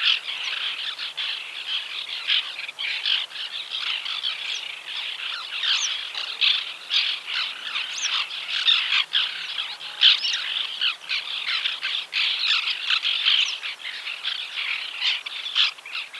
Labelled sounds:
White-winged Tern (Chlidonias leucopterus)
- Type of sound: flight call